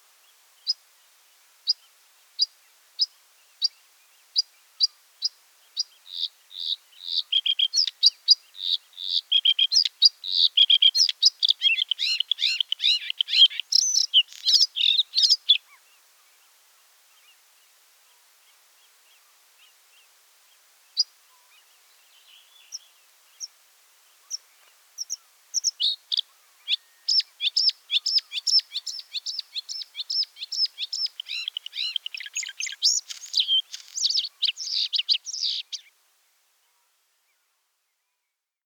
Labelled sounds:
Bluethroat (Luscinia svecica)
- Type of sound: song